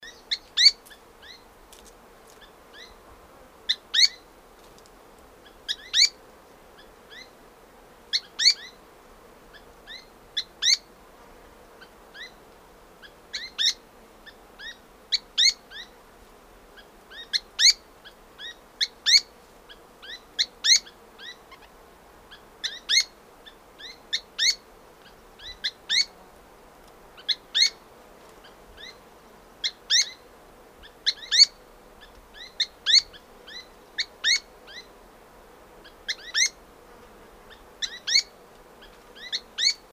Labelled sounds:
Apurimac Spinetail (Synallaxis courseni)
- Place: Huanipaca, Peru
- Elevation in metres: 3177
- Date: 2008-07-27 00:00